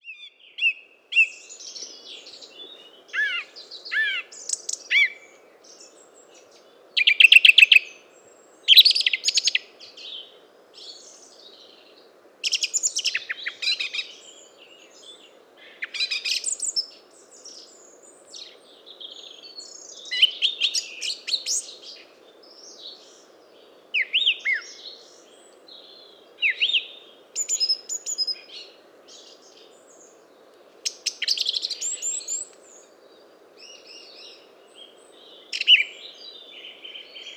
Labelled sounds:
Song Thrush (Turdus philomelos)
- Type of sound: song
- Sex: male
- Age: adult
- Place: Valle del Liebana, Spain
- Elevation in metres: 800
- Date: 2024-03-12 10:30
- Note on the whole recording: Song thrush perched on an oak branch. Habitat: mountain, oak forest